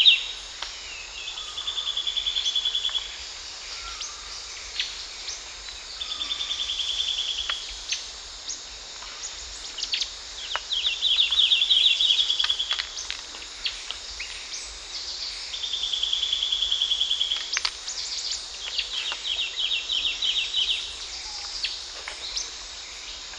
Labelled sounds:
Lemon-chested Greenlet (Hylophilus thoracicus)
- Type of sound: song